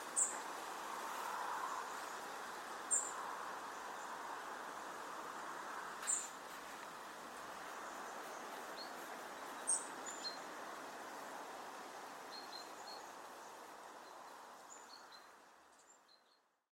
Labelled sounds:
European Robin (Erithacus rubecula)
- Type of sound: call
- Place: Estuário do Âncora, Caminha, Viana do Castelo, Portugal
- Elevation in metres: 0
- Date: 2022-09-30 18:10